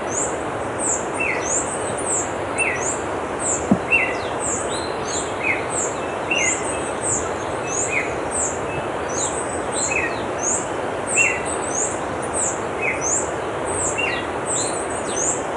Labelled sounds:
Black-capped Hemispingus (Kleinothraupis atropileus)
- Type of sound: dawn song
- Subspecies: atropileus
- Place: AM Ecuador Napo: Salcedo-Tena road at Río Anatenorio
- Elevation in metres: 3190
- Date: 1996-01-21